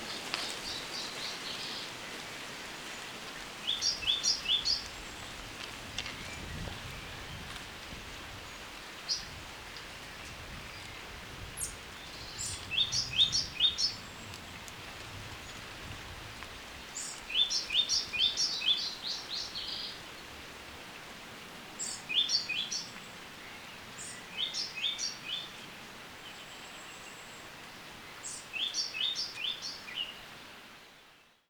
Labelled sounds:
Atlas Pied Flycatcher (Ficedula speculigera)
- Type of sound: song